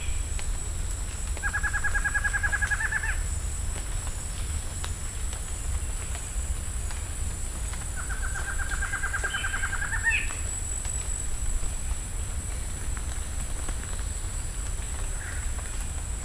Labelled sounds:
Black-crowned Antshrike (Thamnophilus atrinucha)
- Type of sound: song